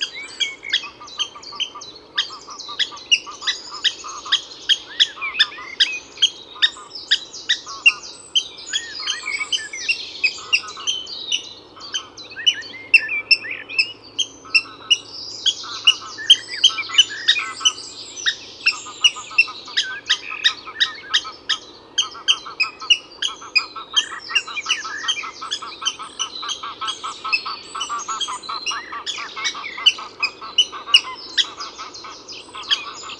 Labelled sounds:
Water Rail (Rallus aquaticus)
- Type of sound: call